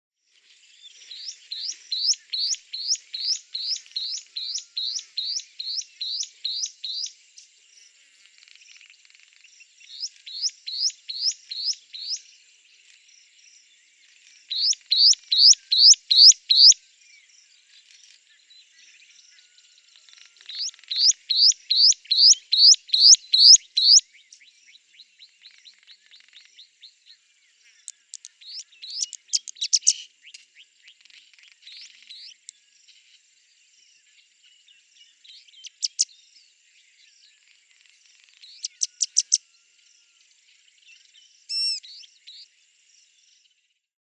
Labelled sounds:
Tawny-flanked Prinia (Prinia subflava)
- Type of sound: song
- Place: dam west of Chisamba, Central province, Zambia
- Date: 2017-12-04 09:00